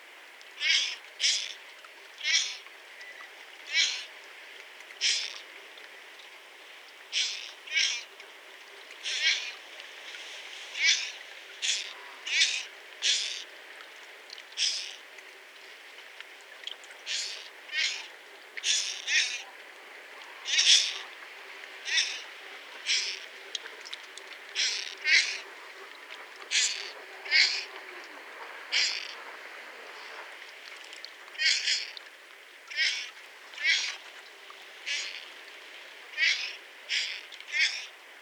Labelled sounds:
Audouin's Gull (Ichthyaetus audouinii)
- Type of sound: call
- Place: Santa-Maria-Poggio, Haute-Corse, Corse, France
- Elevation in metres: 0
- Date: 2019-04-11 08:00